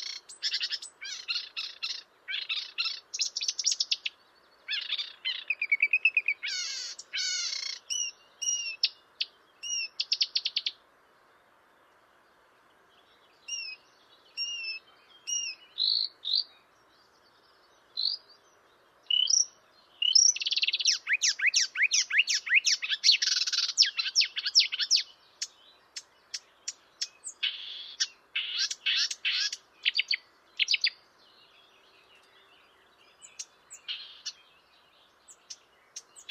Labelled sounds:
Marsh Warbler (Acrocephalus palustris)
- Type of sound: song